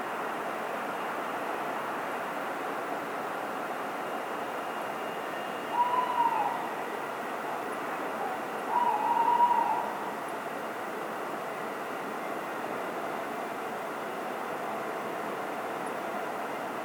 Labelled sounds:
Tawny Owl (Strix aluco)
- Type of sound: song